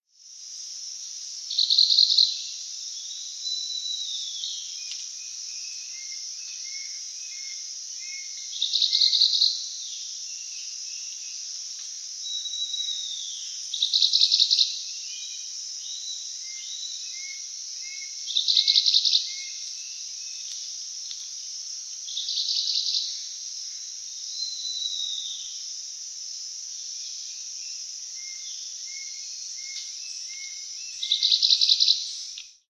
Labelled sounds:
Rufous-bellied Euphonia (Euphonia rufiventris)
- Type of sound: call
- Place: Pantiacolla Lodge, Madre de Dios, Peru
- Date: 2009-07-28 09:30
- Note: ID certainty 100%. (Archiv. tape 545 side A track 150 seq. A)